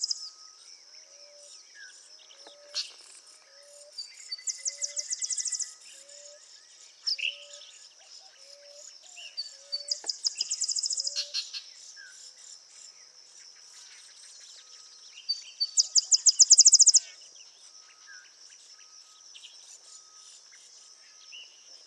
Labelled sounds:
Rufous-winged Sparrow (Peucaea carpalis)
- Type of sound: song